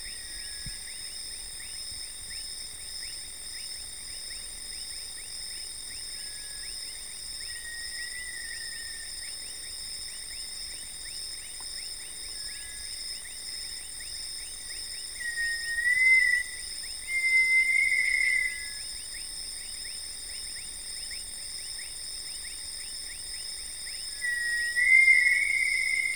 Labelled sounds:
Little Tinamou (Crypturellus soui)
- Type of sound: song